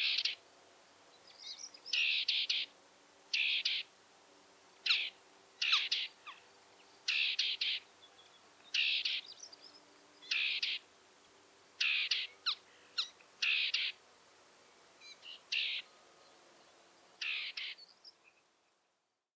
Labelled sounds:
Dartford Warbler (Curruca undata)